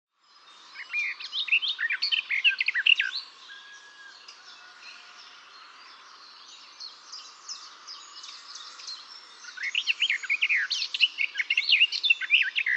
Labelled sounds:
Garden Warbler (Sylvia borin)